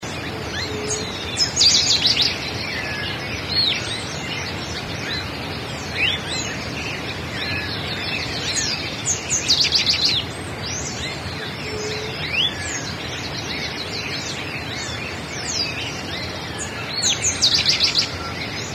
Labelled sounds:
Pale-headed Brushfinch (Atlapetes pallidiceps)
- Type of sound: song
- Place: Azuay: upper Yunguilla Valley, Ecuador
- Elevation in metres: 1650
- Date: 1999-05-13 06:05